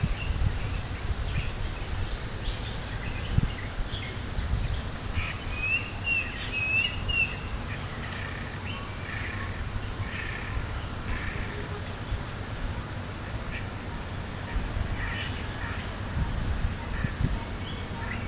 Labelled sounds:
Klaas's Cuckoo (Chrysococcyx klaas)
- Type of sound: song
- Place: Unimaid Garden (near Maiduguri), Jere, Borno, Nigeria
- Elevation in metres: 320
- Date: 2022-06-26 13:00